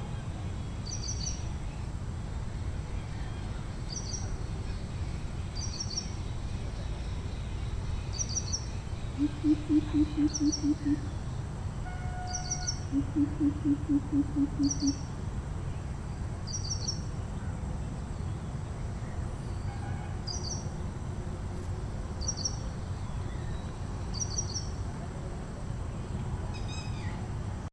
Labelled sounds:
Ashy Prinia (Prinia socialis)
- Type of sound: song